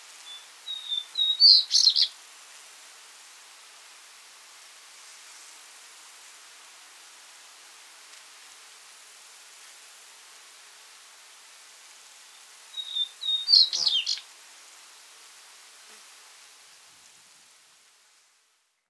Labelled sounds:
White-bellied Redstart (Luscinia phaenicuroides)
- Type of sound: song